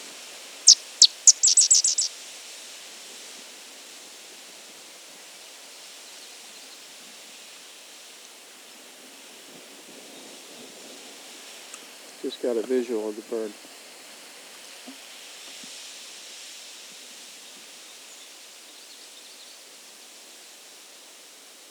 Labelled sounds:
Sedge Wren (Cistothorus stellaris)
- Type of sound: song